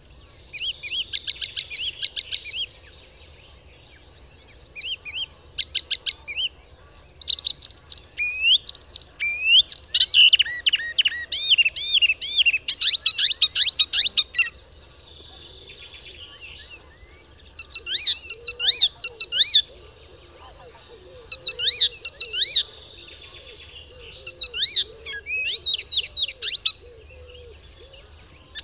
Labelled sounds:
Icterine Warbler (Hippolais icterina)
- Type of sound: song